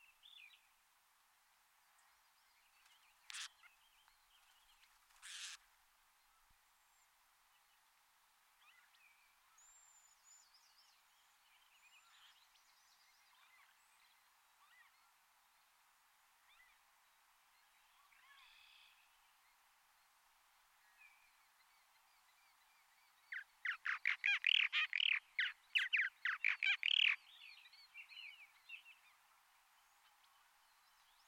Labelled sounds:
Purple Martin (Progne subis)